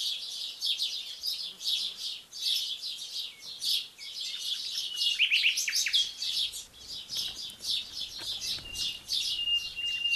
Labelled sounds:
House Sparrow (Passer domesticus)